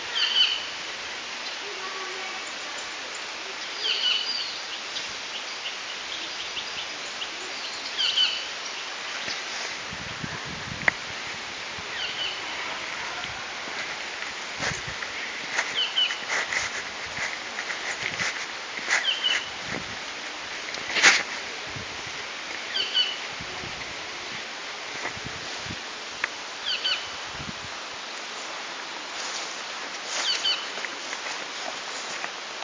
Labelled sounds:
Eurasian Golden Oriole (Oriolus oriolus)
- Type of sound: call